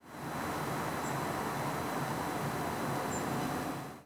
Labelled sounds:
European Robin (Erithacus rubecula)
- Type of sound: flight call, nocturnal flight call
- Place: Monument A Georges Brugmann (near Jette), Bruxelles, Belgium
- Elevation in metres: 40
- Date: 2019-09-15 01:33
- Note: NFC recording Editing: amplify +20db